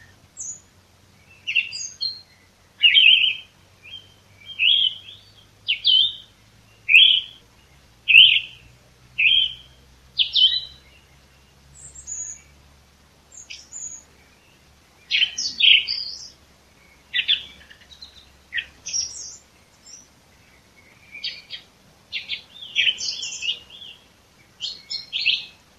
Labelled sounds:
Song Thrush (Turdus philomelos)